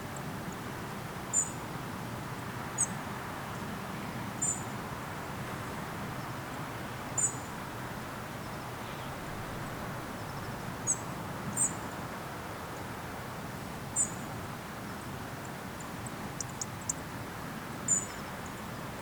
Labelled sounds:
European Robin (Erithacus rubecula)
- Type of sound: call